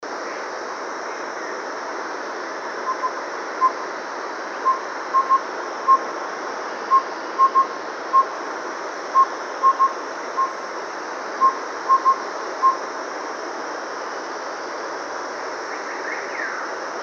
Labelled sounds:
Collared Owlet (Taenioptynx brodiei)
- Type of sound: song
- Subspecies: brodiei
- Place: Yongkala side-valley, Bhutan
- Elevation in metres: 1500
- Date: 2019-11-13 07:11